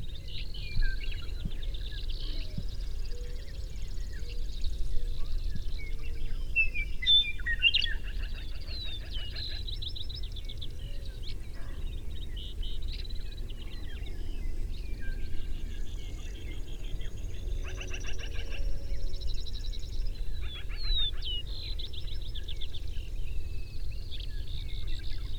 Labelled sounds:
Brewer's Sparrow (Spizella breweri)